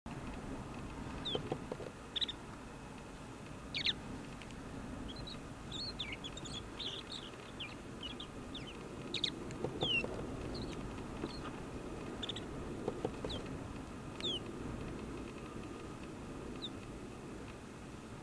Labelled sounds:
Snow Bunting (Plectrophenax nivalis)
- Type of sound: song
- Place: Suzu-shi, Ishikawa-ken, Japan
- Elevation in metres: 10
- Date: 2017-01-06 15:00